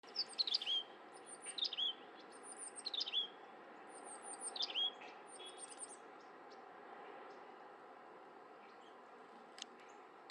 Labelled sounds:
Mexican Chickadee (Poecile sclateri)
- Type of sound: song
- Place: Gustavo A. Madero (near Ciudad de México), Ciudad de México, Mexico
- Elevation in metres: 2200
- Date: 2020-11-26 11:00